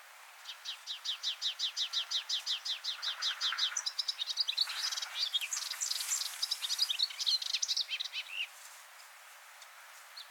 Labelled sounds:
Melodious Warbler (Hippolais polyglotta)
- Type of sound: song